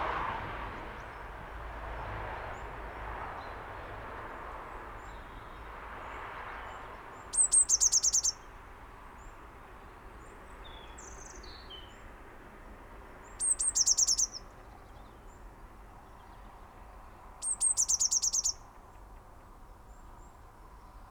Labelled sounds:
Eurasian Blue Tit (Cyanistes caeruleus)